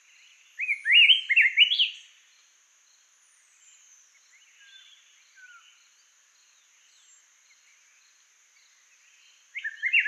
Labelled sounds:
Yellow Grosbeak (Pheucticus chrysopeplus)
- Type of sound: song